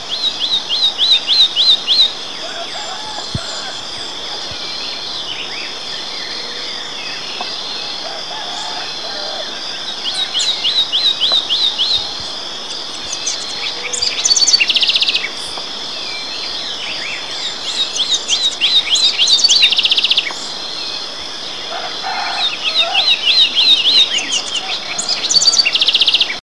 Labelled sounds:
Olivaceous Greenlet (Hylophilus olivaceus)
- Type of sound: song